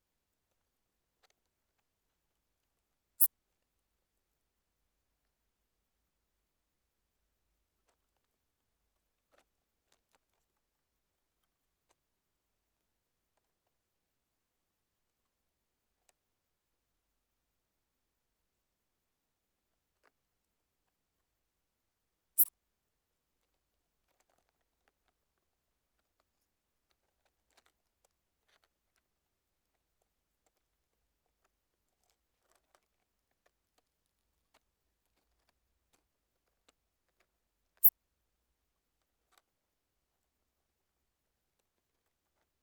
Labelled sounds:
Brunner's Saddle Bush-cricket (Steropleurus brunnerii)
- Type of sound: calling song